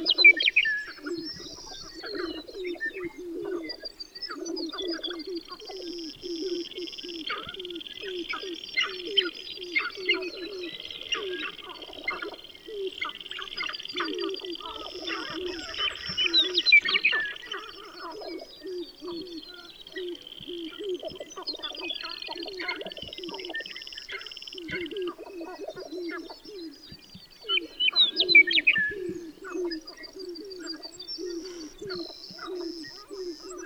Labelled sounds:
Sharp-tailed Grouse (Tympanuchus phasianellus)
- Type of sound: lek display